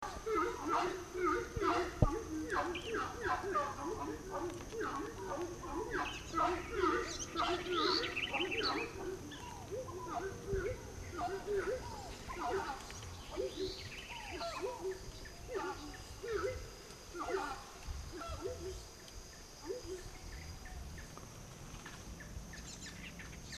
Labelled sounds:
Horned Screamer (Anhima cornuta)
- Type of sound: Call
- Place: Sampaio, Tocantins State, Brazil
- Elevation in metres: 110
- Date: 2008-07-21 06:45